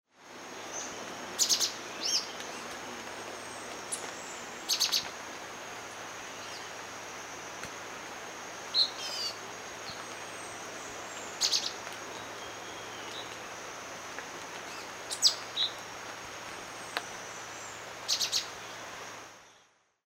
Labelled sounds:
Tawny-capped Euphonia (Euphonia anneae)
- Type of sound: call
- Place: Quebrada Gonzalez, Braulio Carrillo NP, Limon, Costa Rica
- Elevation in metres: 515
- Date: 2010-02-08 09:09
- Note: Calls from female in understory - two males nearby